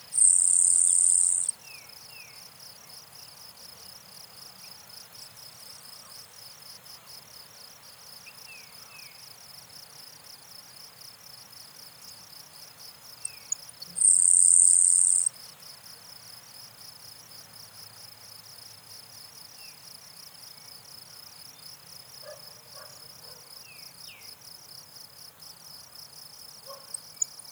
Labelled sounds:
Grasshopper Sparrow (Ammodramus savannarum)
- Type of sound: song